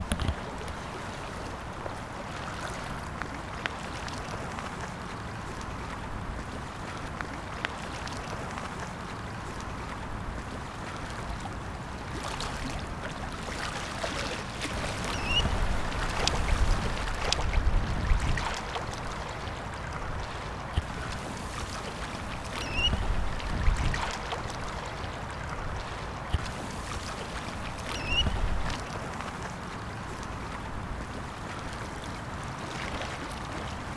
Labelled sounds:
Grey-tailed Tattler (Tringa brevipes)
- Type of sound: alarm call
- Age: juvenile
- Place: Mas de Klé/Frontignan, France
- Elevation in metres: 4
- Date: 2023-02-25